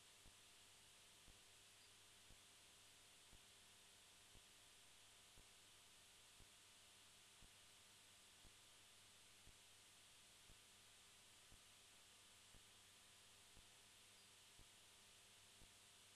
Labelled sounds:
Common Pipistrelle (Pipistrellus pipistrellus)
- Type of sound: echolocation